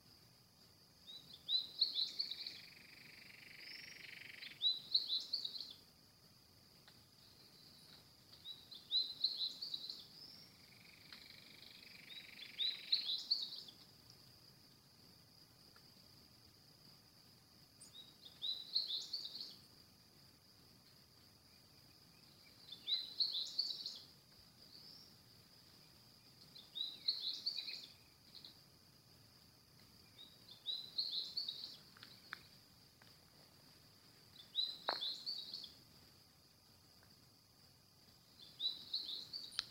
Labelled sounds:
Cherrie's Antwren (Myrmotherula cherriei)
- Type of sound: song